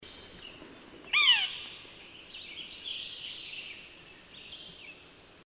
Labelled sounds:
Yellow-bellied Sapsucker (Sphyrapicus varius)
- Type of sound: call
- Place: Luyben Mainline Access Road, Liard Highway, British Columbia, Canada
- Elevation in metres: 500
- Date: 2014-06-15 18:21